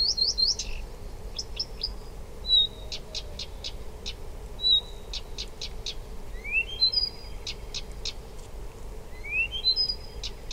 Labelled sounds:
Blyth's Reed Warbler (Acrocephalus dumetorum)